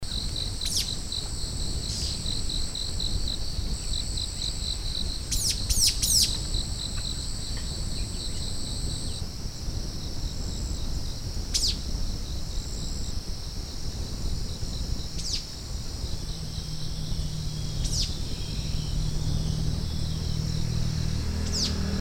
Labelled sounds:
McGregor's Cuckooshrike (Malindangia mcgregori)
- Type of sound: call
- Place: New Bataan, Compostela Valley, Davao Region, Philippines
- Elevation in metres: 1200
- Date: 2020-02-15 07:37